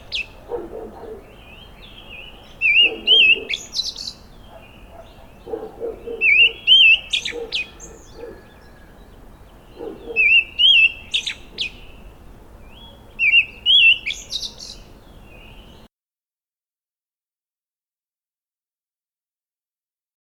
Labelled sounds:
Chiguanco Thrush (Turdus chiguanco)
- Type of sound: song